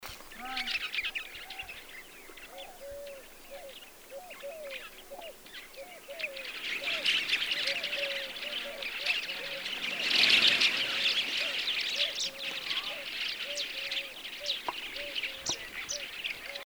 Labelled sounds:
Yellow-throated Sparrow (Gymnoris xanthocollis)
- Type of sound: call
- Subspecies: xanthocollis
- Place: North of Siyana, Rajasthan, India
- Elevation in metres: 280
- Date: 2015-01-16 17:34
- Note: Calls from a large flock